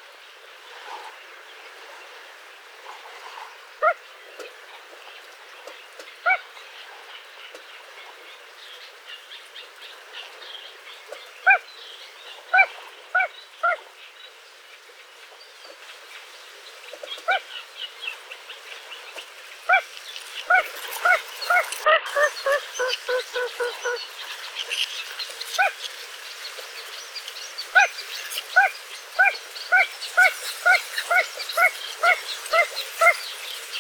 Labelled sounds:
Little Crake (Zapornia parva)